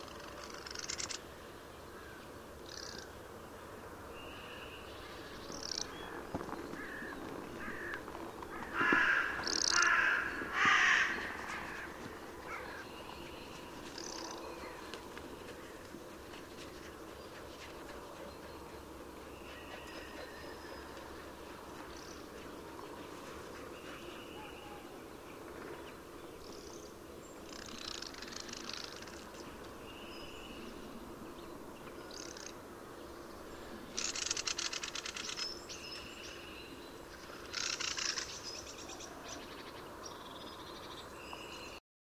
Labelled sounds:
Mistle Thrush (Turdus viscivorus)
- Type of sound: call